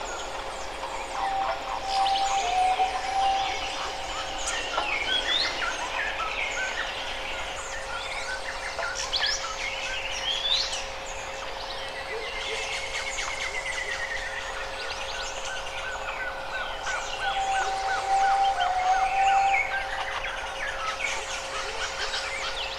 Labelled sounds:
Slaty-breasted Tinamou (Crypturellus boucardi)